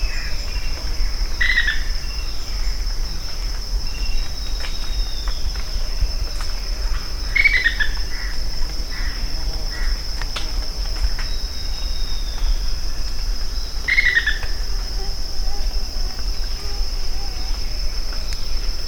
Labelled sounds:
Flammulated Bamboo Tyrant (Hemitriccus flammulatus)
- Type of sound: call?